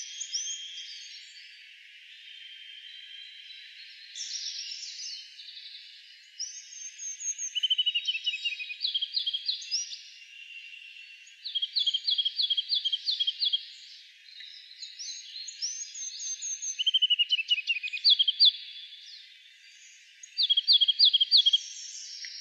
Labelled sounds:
Ruby-crowned Kinglet (Corthylio calendula)
- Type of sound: song